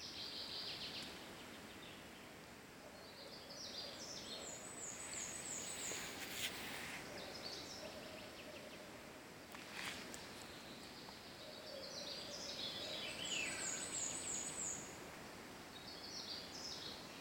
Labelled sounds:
Canada Warbler (Cardellina canadensis)
- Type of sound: song